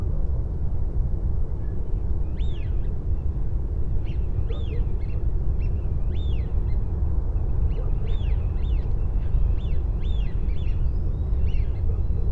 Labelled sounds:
Eurasian Wigeon (Mareca penelope)
- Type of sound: nocturnal flight call
- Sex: male
- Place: Tacumshin Lake (East End), County Wexford, Ireland
- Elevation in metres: 0
- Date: 2023-01-01 18:30
- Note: Males nocturnal